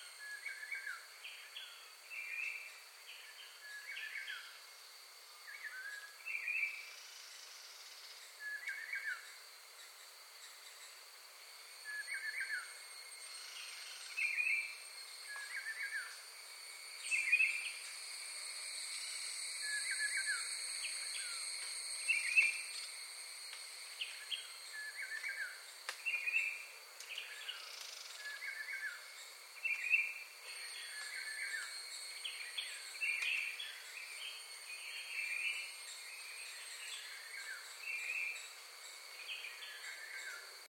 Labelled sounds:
White-breasted Wood Wren (Henicorhina leucosticta)